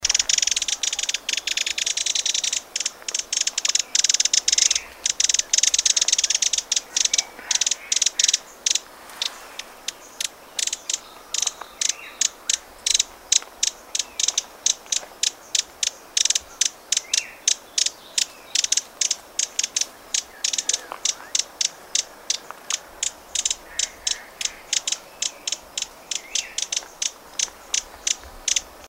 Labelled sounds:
Hume's Bush Warbler (Horornis brunnescens)
- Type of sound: call
- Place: Narphung, Trashigang, Bhutan
- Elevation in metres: 2100
- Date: 2012-11-21 09:30
- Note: A single bird seen here in thick bushes sloping down hill from a dirt track below the road. After playback of XC115206